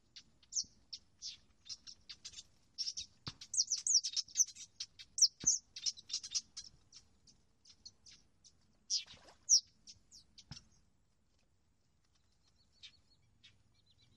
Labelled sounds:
Black-headed Weaver (Ploceus melanocephalus)